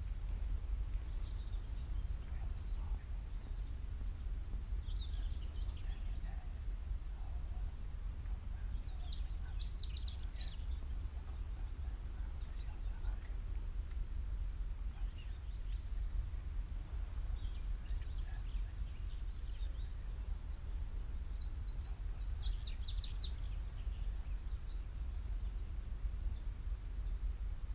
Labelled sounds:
Greenish Warbler (Phylloscopus trochiloides)
- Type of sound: song